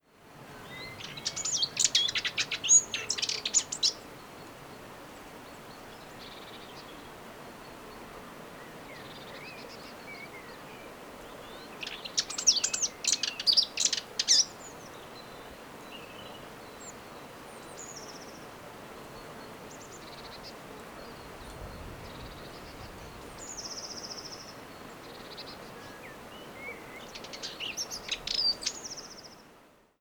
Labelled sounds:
Eastern Subalpine Warbler (Curruca cantillans)
- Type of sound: song
- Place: Souel, Tarn, Occitanie, France
- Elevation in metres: 220
- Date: 2017-03-26 18:40
- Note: Same bird as XC383795